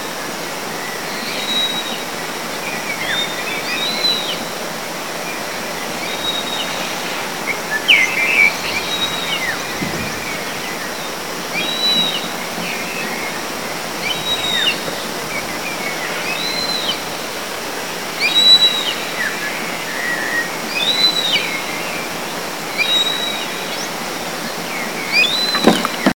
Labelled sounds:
Philippine Hawk-Eagle (Nisaetus philippensis)
- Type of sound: song